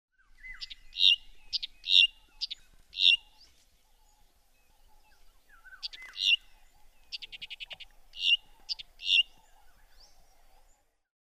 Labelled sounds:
Senegal Batis (Batis senegalensis)
- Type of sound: song
- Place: Mole National Park, Ghana
- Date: 2022-03-18 07:00